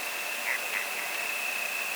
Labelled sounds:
Gadwall (Mareca strepera)
- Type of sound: nocturnal flight call
- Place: Solsonès (near Solsona), Lleida, Catalunya, Spain
- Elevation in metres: 700
- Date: 2020-08-18 23:30
- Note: Recorded using Zoom H4N pro set up for NOCMIG night recording. Suburban habitat with groves and some fields. Not completely sure is Mareca strepera (lacks confirmation)